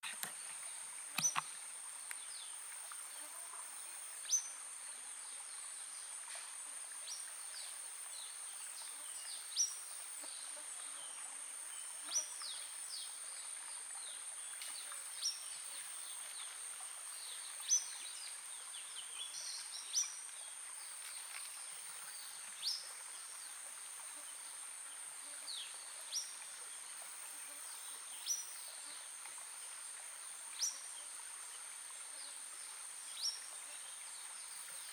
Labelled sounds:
Cardinal Myzomela (Myzomela cardinalis)
- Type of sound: call
- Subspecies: cardinalis
- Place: Cook's Bay lower northern river plantation, Vanuatu
- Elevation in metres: 17
- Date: 2020-12-17 17:55